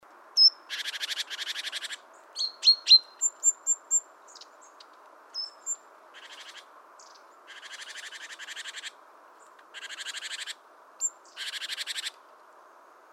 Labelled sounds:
Great Tit (Parus major)
- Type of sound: call
- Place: Coll del Bruc, Anoia, Catalunya, Spain
- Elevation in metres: 650
- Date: 2019-03-02 10:00
- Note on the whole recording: Aegithalos caudatus at:0:04, 0:07, 0:14